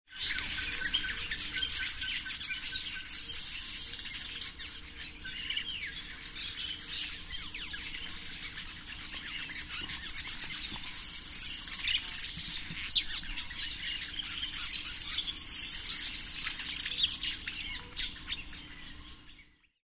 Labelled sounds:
Maxwell's Black Weaver (Ploceus albinucha)
- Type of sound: song
- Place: Atewa Range, Sagyimase, Ghana
- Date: 2022-03-11 08:30